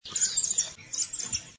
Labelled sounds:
Cattle Tyrant (Machetornis rixosa)
- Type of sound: song
- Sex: female, male
- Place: Rincón de las Mercedes, Santo Tomé Department, Corrientes, Argentina
- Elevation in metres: 90
- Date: 2000-10-25 06:00
- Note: Two songs of one flycatcher of unknown sex. Perched on a dead tree near a cattle pasture. Interval between songs much shortened